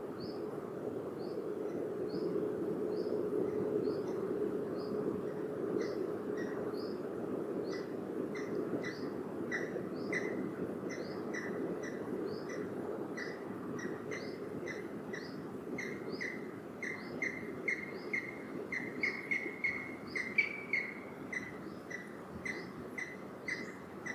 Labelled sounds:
Grey-headed Woodpecker (Picus canus)